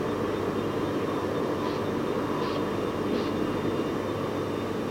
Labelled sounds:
Common Snipe (Gallinago gallinago)
- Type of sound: nocturnal flight call
- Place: Plaça Vila VNG - Catalunya, Spain
- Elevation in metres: 20
- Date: 2021-10-08 02:55